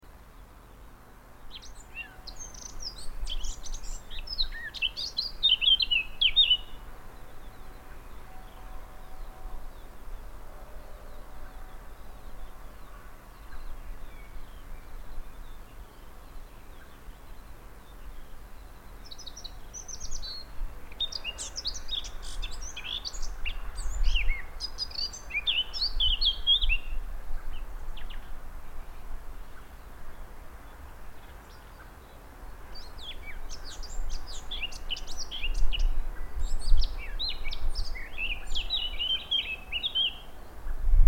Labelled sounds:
Eurasian Blackcap (Sylvia atricapilla)
- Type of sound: song
- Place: FR 11 - Fendeille, Aude, Languedoc-Roussillon, France
- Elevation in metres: 190
- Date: 2013-05-17 07:00